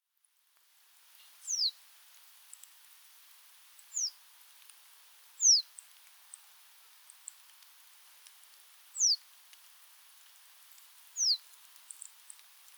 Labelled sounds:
Common Reed Bunting (Emberiza schoeniclus)
- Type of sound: call
- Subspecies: schoeniclus
- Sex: male
- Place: Grimley, Worcestershire, England, United Kingdom
- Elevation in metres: 20
- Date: 2022-01-02 13:00